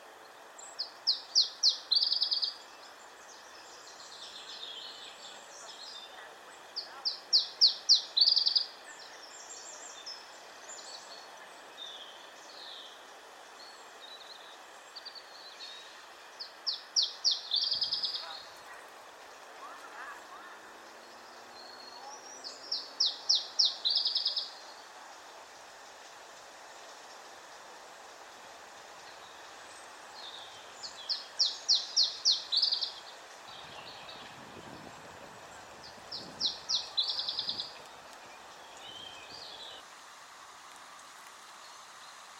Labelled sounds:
Iberian Chiffchaff (Phylloscopus ibericus)
- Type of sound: song
- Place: Pinhal da Gelfa (near Vila Praia de Âncora), Caminha, Viana do Castelo, Portugal
- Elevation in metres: 10
- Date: 2022-04-03 11:17